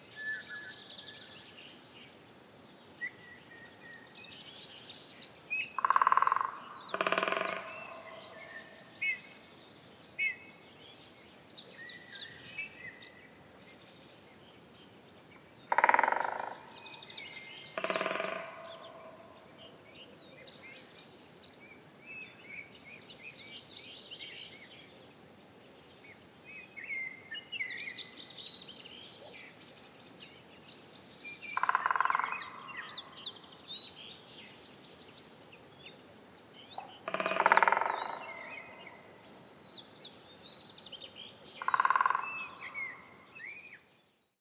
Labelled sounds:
Great Spotted Woodpecker (Dendrocopos major)
- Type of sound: drumming